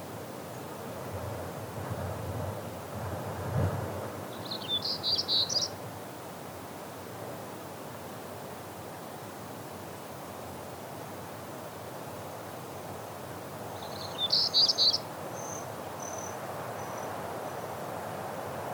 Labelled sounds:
Black-throated Grey Warbler (Setophaga nigrescens)
- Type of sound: song